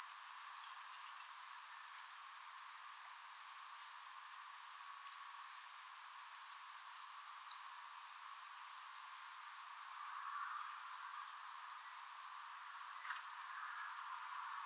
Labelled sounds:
Common Swift (Apus apus)
- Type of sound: flight call
- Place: Feuguerolles-Bully (Feuguerolles bourg), Calvados, Normandie, France
- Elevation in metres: 60
- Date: 2023-07-06 22:23